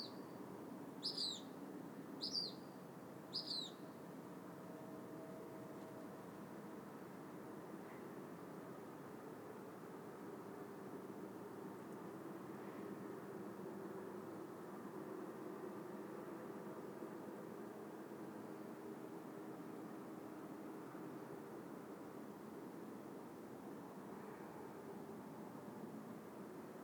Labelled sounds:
Black Phoebe (Sayornis nigricans)